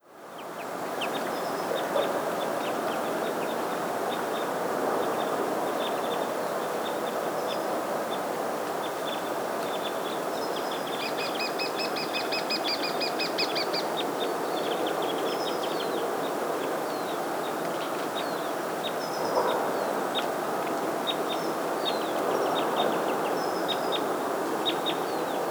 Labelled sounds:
Parrot Crossbill (Loxia pytyopsittacus)
- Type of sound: flight call
- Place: Vuosaari, Helsinki, Uusimaa, Finland
- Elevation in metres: 20
- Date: 2022-09-24 08:45
- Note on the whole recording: A migrating bird approaching and distansing